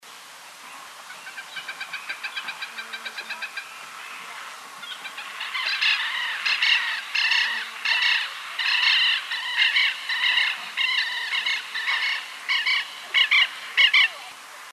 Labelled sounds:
Southern Lapwing (Vanellus chilensis)
- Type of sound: call
- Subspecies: fretensis
- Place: Piedra Azul Alto, Puerto Montt, Llanquihue, Los Lagos, Chile
- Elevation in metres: 100
- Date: 2020-02-24 11:02
- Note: DCB 796-12b